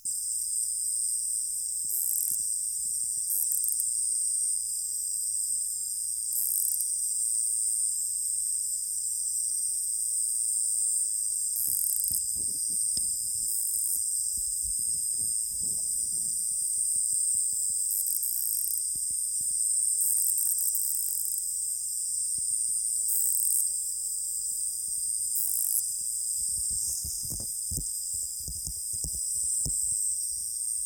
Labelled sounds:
Pacific Ducetia (Ducetia japonica)
- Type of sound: calling song
- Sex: male
- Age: adult
- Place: Queensland, Daintree (Cape Tribulation) National Park: Lync Heaven, Australia
- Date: 1997-10-31
- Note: Filename: duja9702.wav; tape: Fuji JP-IIx IECII/TypeII High (CrO2); tape no.: S4/1997; oder CH4148.; night